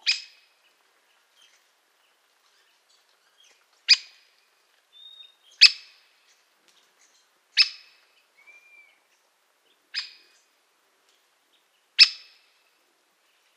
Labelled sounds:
Squirrel Cuckoo (Piaya cayana)
- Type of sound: call